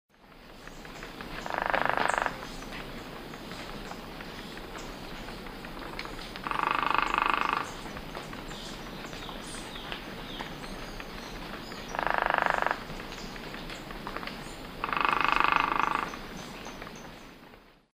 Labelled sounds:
Smoky-brown Woodpecker (Leuconotopicus fumigatus)
- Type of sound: drum
- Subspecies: fumigatus
- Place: Esmeraldas: San Vicente Alto, Cordillera de Lachas, Cotacachi-Cayapas Ecological Reserve, Ecuador
- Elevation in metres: 1700
- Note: Moore et al. 2013: Bird Sounds of Ecuador DVD Pair. First interval shortened